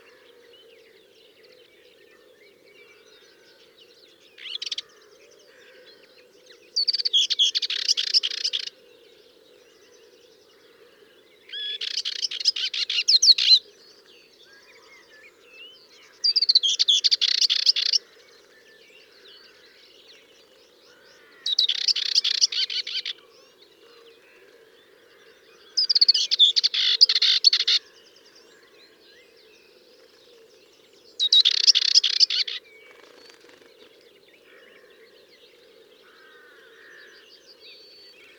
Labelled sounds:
Dartford Warbler (Curruca undata)
- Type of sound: song